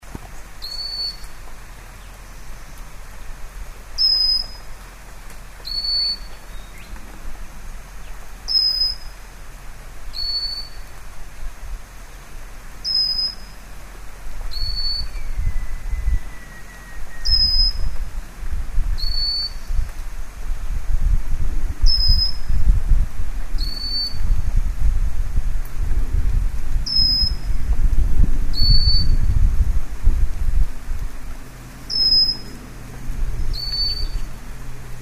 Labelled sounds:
Pygmy Cupwing (Pnoepyga pusilla)
- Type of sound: song
- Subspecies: harterti
- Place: Fraser's Hill, Pahang, Malaysia
- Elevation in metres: 1180
- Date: 2011-09-10 06:50